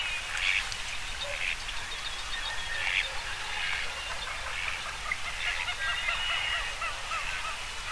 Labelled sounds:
Mexican Duck (Anas diazi)
- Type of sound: ID certainty 100%. (Archiv. tape 169 side B track 14 seq. A)